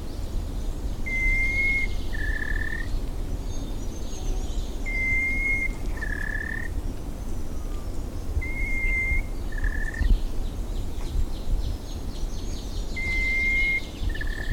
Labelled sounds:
Muisca Antpitta (Grallaria rufula)